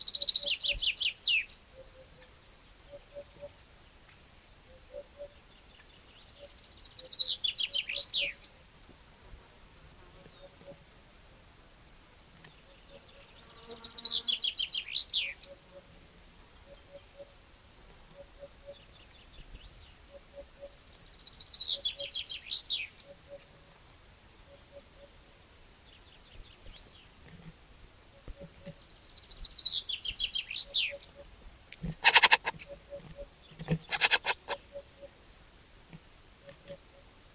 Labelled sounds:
Middle Spotted Woodpecker (Dendrocoptes medius)
- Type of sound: begging call